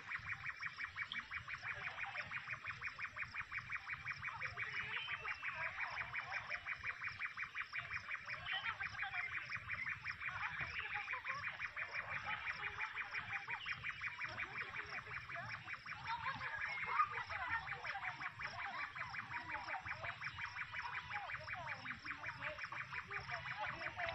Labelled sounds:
Slender-tailed Nightjar (Caprimulgus clarus)
- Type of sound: song